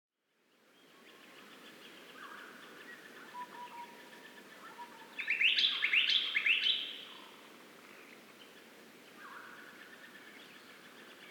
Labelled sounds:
White-plumed Honeyeater (Ptilotula penicillata)
- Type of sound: call, song
- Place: The Pilliga, New South Wales, Australia
- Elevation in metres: 320
- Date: 2020-06-27 11:30